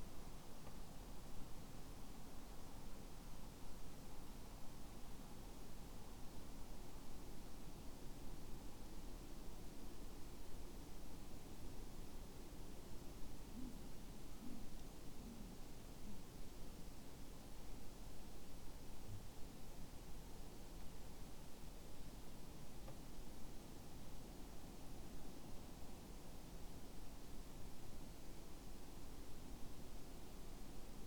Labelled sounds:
Great Grey Owl (Strix nebulosa)
- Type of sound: song